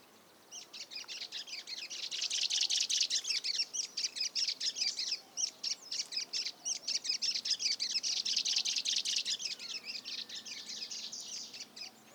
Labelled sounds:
Grey-breasted Prinia (Prinia hodgsonii)
- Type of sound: call, song
- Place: Bagan temples, Myanmar
- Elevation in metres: 80
- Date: 2020-03-10 09:01